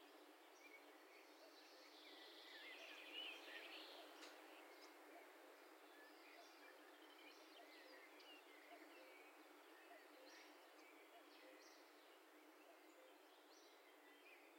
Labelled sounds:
House Sparrow (Passer domesticus)